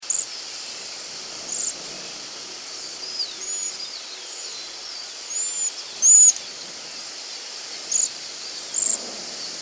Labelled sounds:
Cedar Waxwing (Bombycilla cedrorum)
- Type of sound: call
- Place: Riverside Cemetery, Prowers Co, Colorado, United States
- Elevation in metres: 1100
- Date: 2015-04-19 10:29